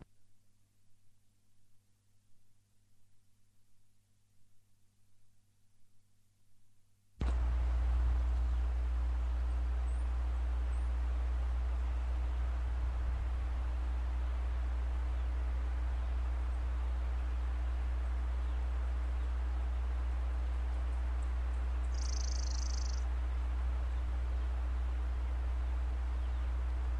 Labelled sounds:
White-browed Hemispingus (Kleinothraupis auricularis)